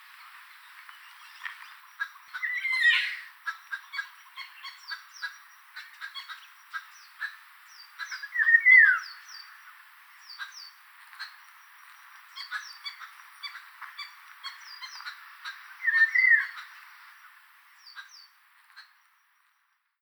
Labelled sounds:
African Golden Oriole (Oriolus auratus)
- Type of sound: song